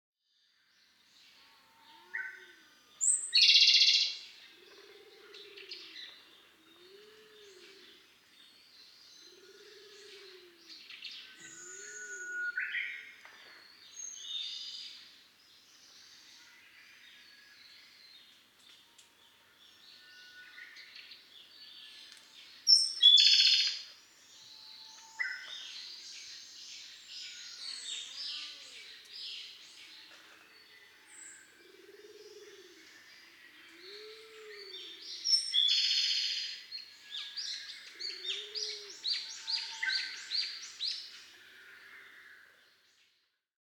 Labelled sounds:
Japanese Robin (Larvivora akahige)
- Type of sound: song
- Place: Tairo-Ike, Miyakejima, Japan
- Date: 2015-05-21 17:00